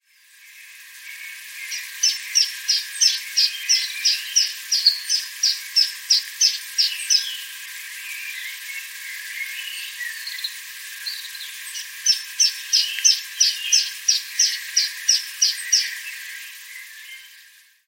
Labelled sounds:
Common Chiffchaff (Phylloscopus collybita)
- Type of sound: aberrant, song
- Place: Mölndal, Mölndal Municipality, Västra Götalands län, Sweden
- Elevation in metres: 30
- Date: 2023-04-18 08:00